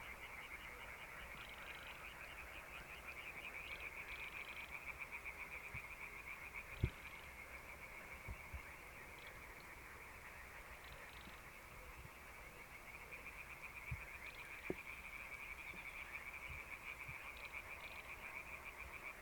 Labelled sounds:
Baillon's Crake (Zapornia pusilla)
- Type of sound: song